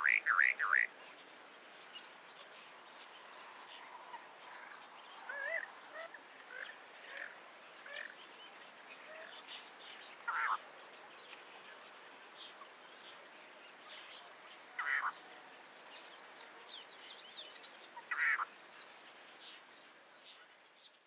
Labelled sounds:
Greater Swamp Warbler (Acrocephalus rufescens)